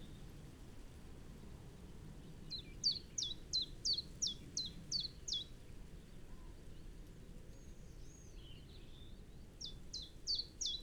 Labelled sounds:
Common Chiffchaff (Phylloscopus collybita)
- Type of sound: song